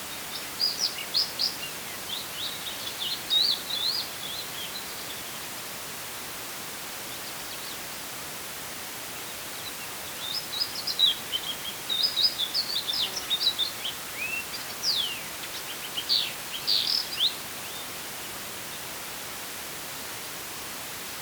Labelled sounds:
Thekla's Lark (Galerida theklae)
- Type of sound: flight call, song
- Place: Tanoeiro, Castro Marim, Faro, Portugal
- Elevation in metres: 80
- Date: 2020-09-09 19:39